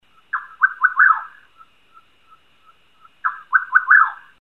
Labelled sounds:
Rufous Nightjar (Antrostomus rufus)
- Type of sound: song
- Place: Parque Nacional da Serra do Cipó, Minas Gerais State, Brazil
- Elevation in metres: 800
- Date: 2007-09-22 21:19